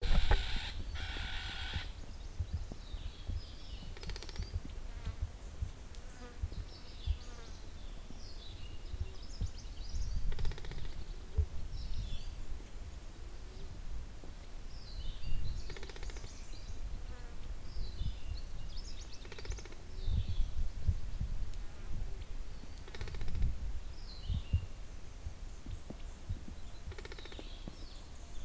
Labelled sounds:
Red-capped Coua (Coua ruficeps)
- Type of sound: call
- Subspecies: ruficeps
- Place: Anjohibe, Madagascar
- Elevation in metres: 40
- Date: 2023-10-22 07:00